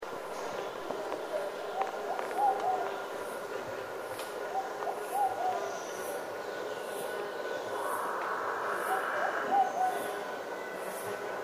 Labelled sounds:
Ruddy Pigeon (Patagioenas subvinacea)
- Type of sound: song
- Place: Piedra del Amor, Huila, Colombia
- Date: 2021-11-15 09:00